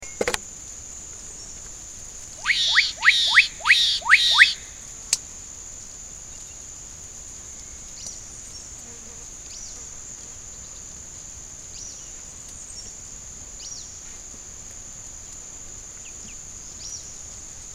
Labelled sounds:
Black-capped Donacobius (Donacobius atricapilla)
- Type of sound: song
- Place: Timóteo, Timóteo, Minas Gerais, Brazil
- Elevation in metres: 320
- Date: 2015-05-09 15:00